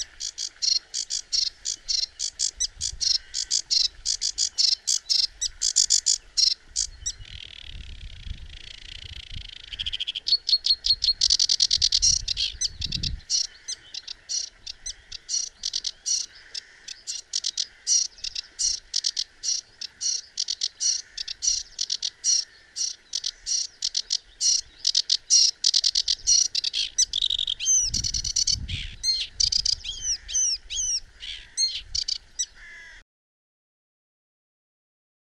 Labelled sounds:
Sedge Warbler (Acrocephalus schoenobaenus)
- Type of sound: song